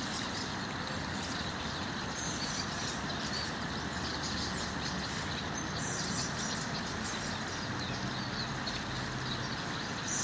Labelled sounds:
Eurasian Reed Warbler (Acrocephalus scirpaceus)
- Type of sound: song